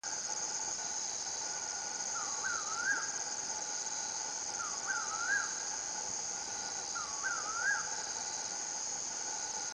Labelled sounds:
Silky-tailed Nightjar (Antrostomus sericocaudatus)
- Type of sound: call
- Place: Chácara Edith, Brusque, Santa Catarina, Brazil
- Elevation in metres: 35
- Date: 2009-03-14 5:00